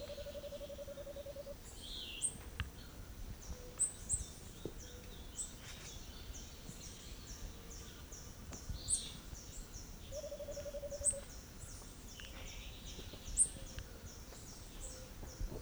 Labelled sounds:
Red-headed Barbet (Eubucco bourcierii)